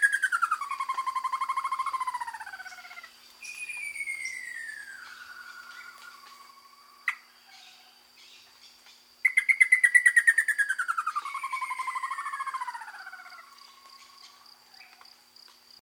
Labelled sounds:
Slaty Bristlefront (Merulaxis ater)